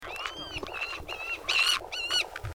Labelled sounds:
White-tailed Hawk (Geranoaetus albicaudatus)
- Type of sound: alarm call
- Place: São Miguel do Guamá, Pará, Brazil
- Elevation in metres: 10
- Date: 2012-11-13 08:00